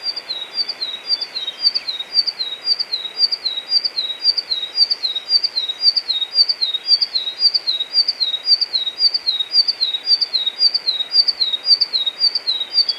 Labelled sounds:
Hume's Bush Warbler (Horornis brunnescens)